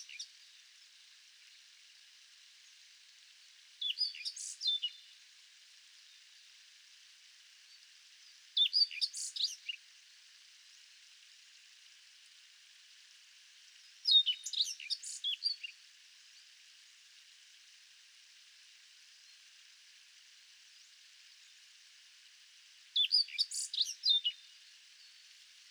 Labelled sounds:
Orange-billed Nightingale-Thrush (Catharus aurantiirostris)
- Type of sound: song